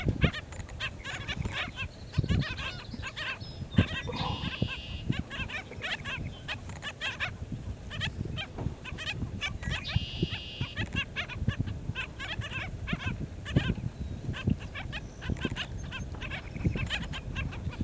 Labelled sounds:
Black Skimmer (Rynchops niger)
- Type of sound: call
- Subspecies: niger
- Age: adult
- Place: Edwin B. Forsythe National Wildlife Refuge, Atlantic County, New Jersey, United States
- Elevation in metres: 0
- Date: 2023-05-27 7:20
- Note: The original video can be viewed here